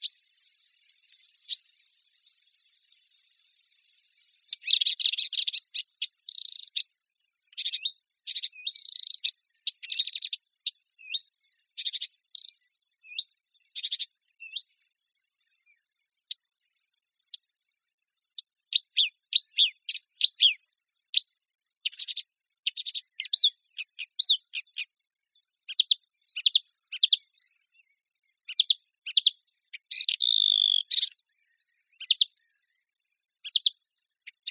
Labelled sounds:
Marsh Warbler (Acrocephalus palustris)
- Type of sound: song